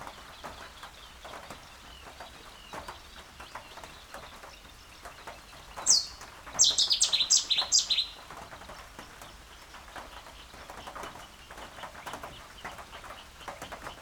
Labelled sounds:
Cetti's Warbler (Cettia cetti)
- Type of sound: song